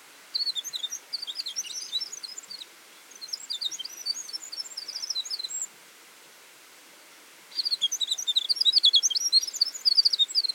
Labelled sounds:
Winter Wren (Troglodytes hiemalis)
- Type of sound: song